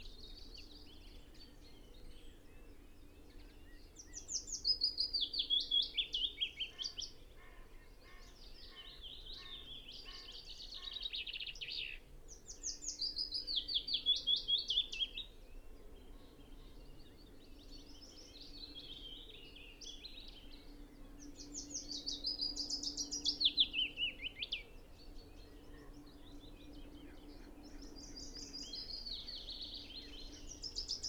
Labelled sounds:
Willow Warbler (Phylloscopus trochilus)
- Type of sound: song